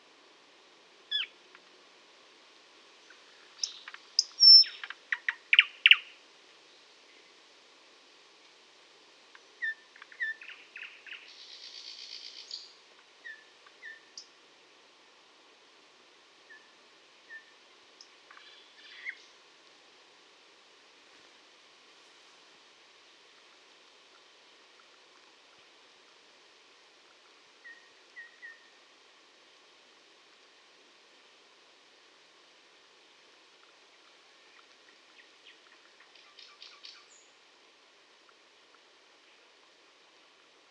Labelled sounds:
Thrush Nightingale (Luscinia luscinia)
- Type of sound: song, shy song
- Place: Tähtvere Parish, Tartu maakond, Estonia
- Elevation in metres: 30
- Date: 2020-07-05 21:00